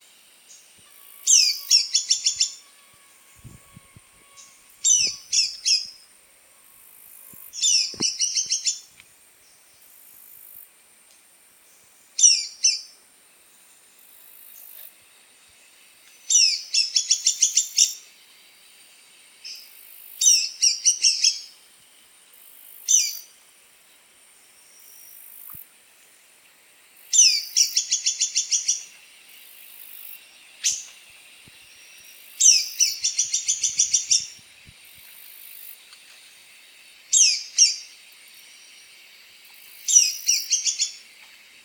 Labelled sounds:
Grey-and-buff Woodpecker (Hemicircus concretus)
- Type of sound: call
- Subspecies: sordidus
- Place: Tuanan research station, Central Kalimantan, Borneo, Indonesia
- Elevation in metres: 2
- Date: 2009-12-06